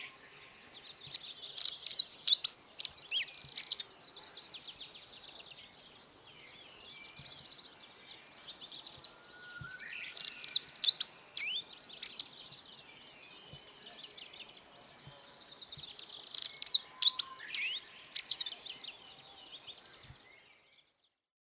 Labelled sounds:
Godlewski's Bunting (Emberiza godlewskii)